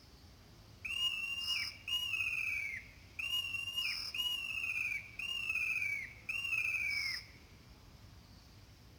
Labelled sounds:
Montane Nightjar (Caprimulgus poliocephalus)
- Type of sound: song
- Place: Kiambu, Kenya
- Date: 2023-04-09 02:00